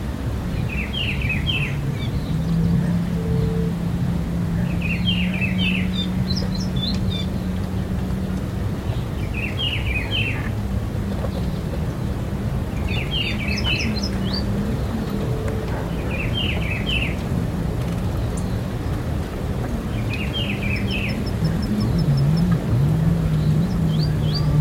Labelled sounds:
Rufous-browed Peppershrike (Cyclarhis gujanensis)
- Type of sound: song